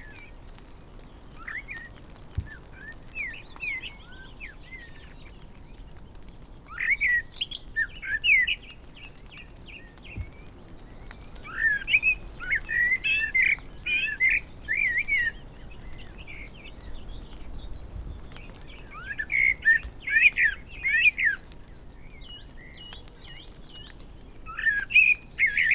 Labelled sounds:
Common Blackbird (Turdus merula)
- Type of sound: song